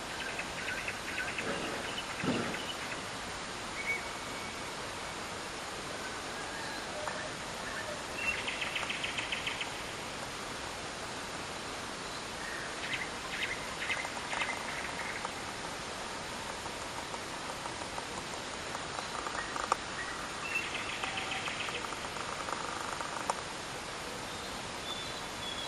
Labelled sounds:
Thrush Nightingale (Luscinia luscinia)
- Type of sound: song